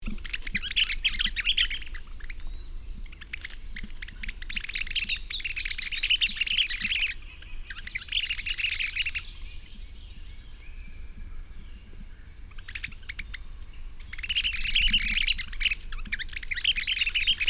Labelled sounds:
Red-cockaded Woodpecker (Leuconotopicus borealis)
- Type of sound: call
- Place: Buffalo Creek, Ouachita NF, Scott Co., Arkansas, United States
- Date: 2009-04-28 08:30
- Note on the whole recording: calls from an agitated pair of birds